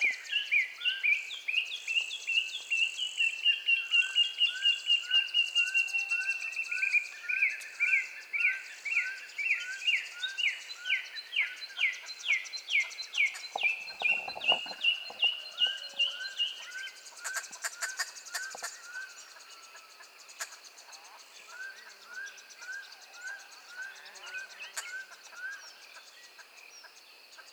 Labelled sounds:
Common Scimitarbill (Rhinopomastus cyanomelas)
- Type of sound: call